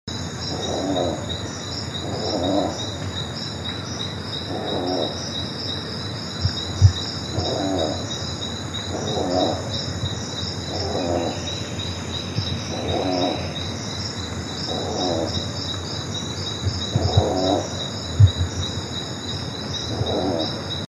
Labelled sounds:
Spix's Guan (Penelope jacquacu)
- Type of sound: call
- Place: Bolivia Sajta, Cochabamba, Bolivia
- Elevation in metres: 250
- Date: 1996-08-10 7:30